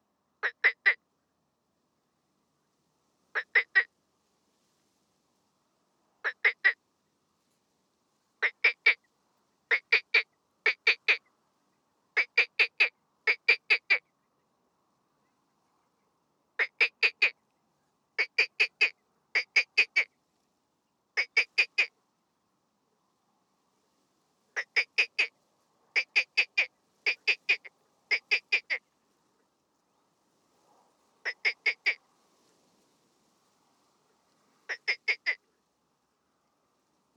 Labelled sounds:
Balkan frog (Pelophylax kurtmuelleri)
- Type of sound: advertisement call